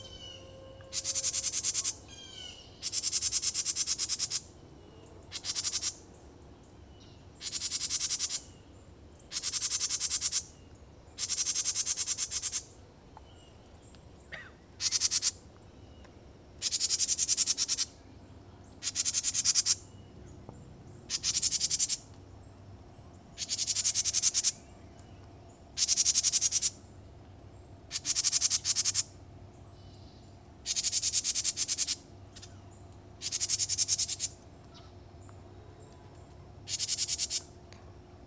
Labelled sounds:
House Wren (Troglodytes aedon)
- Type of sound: call
- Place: 4 (near Mansfield), Red River Parish, Louisiana, United States
- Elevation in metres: 40
- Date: 2014-10-26 08:22
- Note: Fall migrant/wintering arrival. Another HOWR- were numerous this day. EATO and EAPH were also- note EATO flight/loc call at beginning, then scattered throughout. We stopped to search for possible lingering BEVI